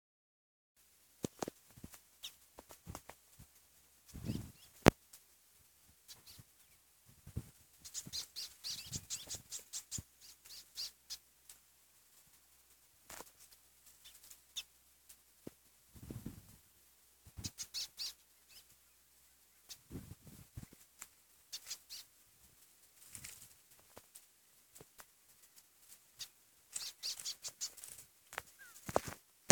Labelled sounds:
Rusty-collared Seedeater (Sporophila collaris)
- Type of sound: call
- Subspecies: melanocephala
- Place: Manoel Viana, Rio Grande do Sul, Brazil
- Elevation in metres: 100
- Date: 2015-12-29 17:58